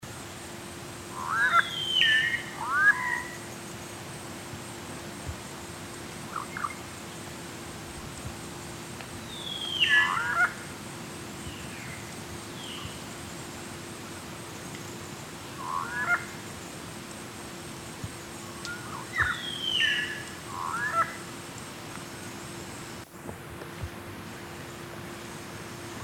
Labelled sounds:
Long-tailed Myna (Mino kreffti)
- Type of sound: call
- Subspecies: kreffti
- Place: Mt Austen, Guadalcanal, Solomon Islands
- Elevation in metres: 360
- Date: 2006-12-10 06:25
- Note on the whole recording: Tape ref. B 314-320, 325-330, 340-348